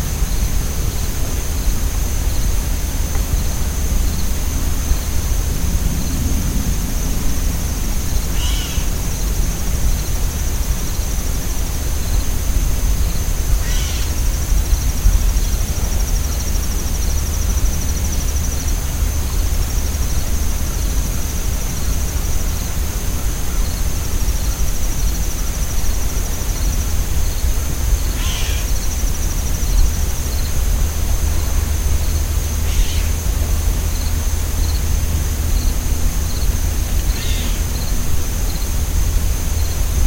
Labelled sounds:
Grey Catbird (Dumetella carolinensis)
- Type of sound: call